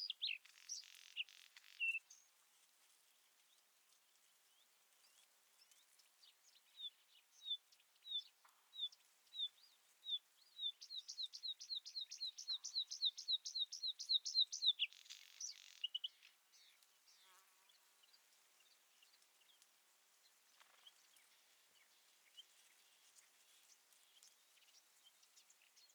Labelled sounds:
Bluethroat (Luscinia svecica)
- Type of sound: song